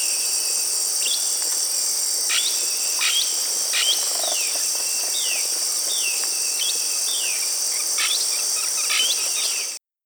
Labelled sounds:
Blue-headed Parrot (Pionus menstruus)
- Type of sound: flight call
- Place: Sani Lodge, Sucumbíos, Ecuador
- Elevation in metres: 240
- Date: 2019-05-15 17:00